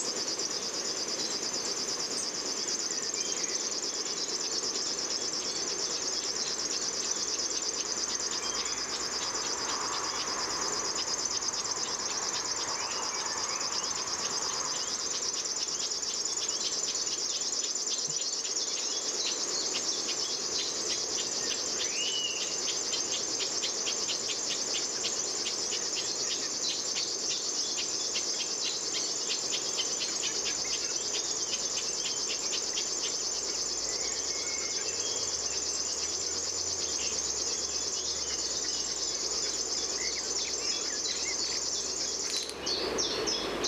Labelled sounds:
River Warbler (Locustella fluviatilis)
- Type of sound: song